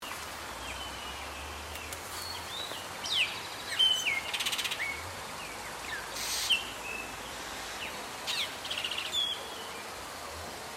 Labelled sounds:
Austral Blackbird (Curaeus curaeus)
- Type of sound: call, song
- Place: San Carlos de Bariloche, Bariloche, Río Negro, Argentina
- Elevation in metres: 800
- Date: 2019-03-16 19:30
- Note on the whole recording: In suburban neighborhood, about 60ft up at the top of a conifer